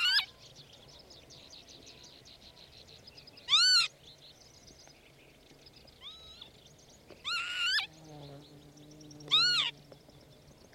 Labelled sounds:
Northern Lapwing (Vanellus vanellus)